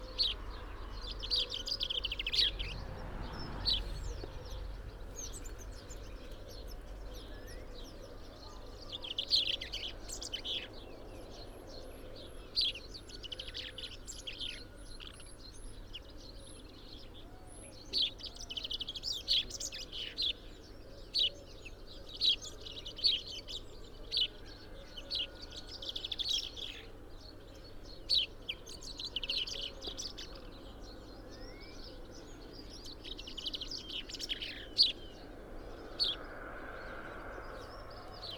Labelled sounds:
Common Chaffinch (Fringilla coelebs)
- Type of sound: song
- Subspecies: coelebs
- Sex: male
- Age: adult
- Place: Ryedale District, (near Helperthorpe), North Yorkshire, England, United Kingdom
- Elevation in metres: 80
- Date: 2021-02-11 07:14